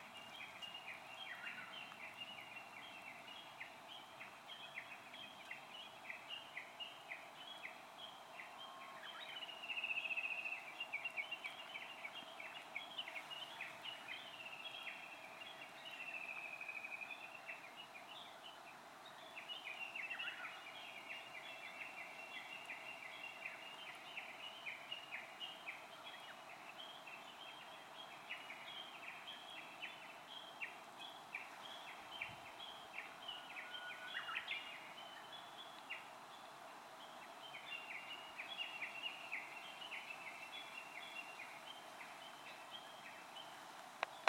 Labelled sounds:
Japanese Bush Warbler (Horornis diphone)